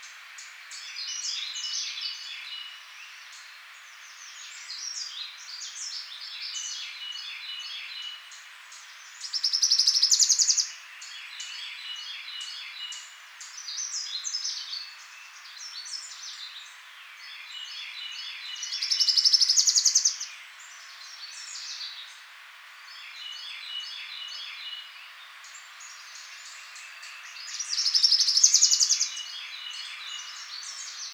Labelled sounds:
Wilson's Warbler (Cardellina pusilla)
- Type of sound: song